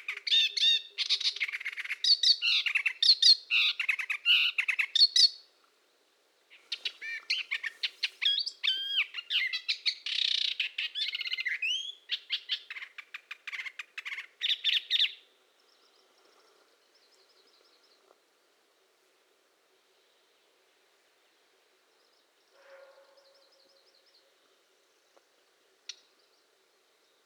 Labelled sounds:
Thick-billed Warbler (Arundinax aedon)
- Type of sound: song